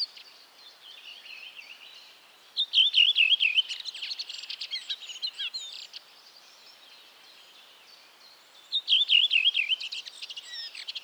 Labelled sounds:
Redwing (Turdus iliacus)
- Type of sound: song